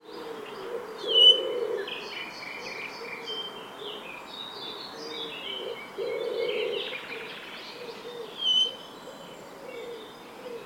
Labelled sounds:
Common Nightingale (Luscinia megarhynchos)
- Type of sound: call
- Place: South Park (near Głogów), Dolnośląskie Voivodeship, Poland
- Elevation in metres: 110
- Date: 2022-05-03 06:30